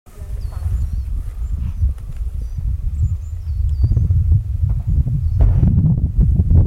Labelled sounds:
Coal Tit (Periparus ater)
- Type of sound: call
- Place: Montecopiolo (near Lago Villagrande), Provincia di Pesaro e Urbino, Marche, Italy
- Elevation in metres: 1000
- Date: 2018-01-20 13:00
- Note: In a mountain wood